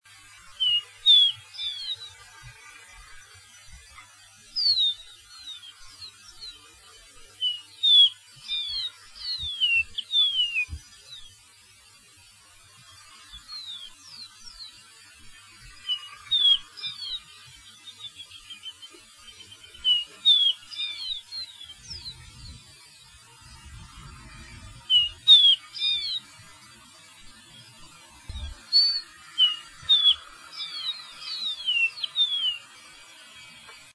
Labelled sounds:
Dark-throated Seedeater (Sporophila ruficollis)
- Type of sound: song
- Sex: male
- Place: El Queguayar, Departamento de Paysandú, -32.2, -57.50, Uruguay
- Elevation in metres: 70
- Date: 2007-01-27 06:00
- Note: Songs of one perched male, roadside with grass and weeds. A second male song is heard as background